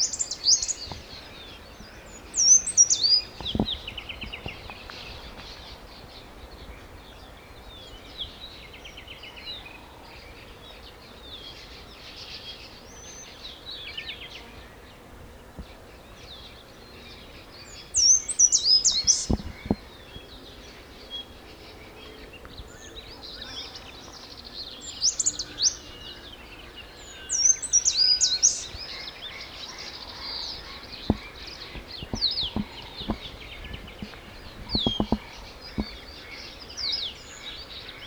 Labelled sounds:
Fairy Flycatcher (Stenostira scita)
- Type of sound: call